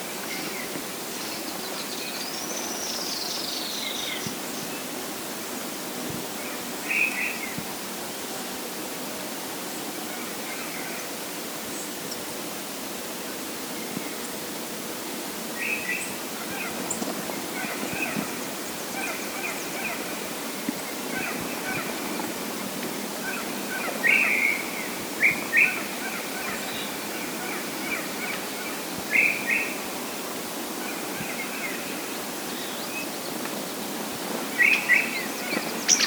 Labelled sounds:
Brown Tinamou (Crypturellus obsoletus)
- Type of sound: song